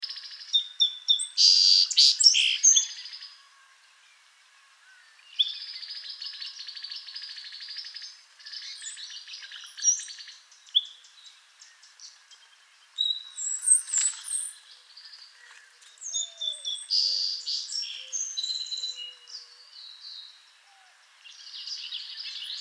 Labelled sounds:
Song Sparrow (Melospiza melodia)
- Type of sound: song
- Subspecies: fallax
- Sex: male
- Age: adult
- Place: Zona de Restauración Laguna Grande, Baja California, Mexico
- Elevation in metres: 10
- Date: 2021-05-15 10:11
- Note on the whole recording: different from any recorded before; f.k.a. M. m. saltonis